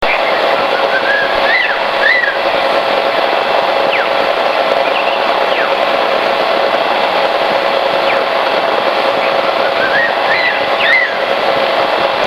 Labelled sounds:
Crested Serpent Eagle (Spilornis cheela)
- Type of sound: call
- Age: adult
- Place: Falam (near Rihkhawdar), Falam, Chin State, Myanmar
- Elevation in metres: 1000
- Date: 2018-01-26 14:00